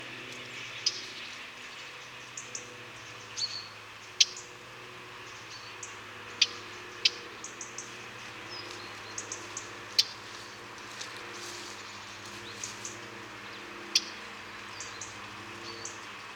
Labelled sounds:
Radde's Warbler (Phylloscopus schwarzi)
- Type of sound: call
- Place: Héliport CROSS Gris Nez (near Audinghen), Pas-de-Calais, Hauts-de-France, France
- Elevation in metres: 50
- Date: 2021-10-16 08:00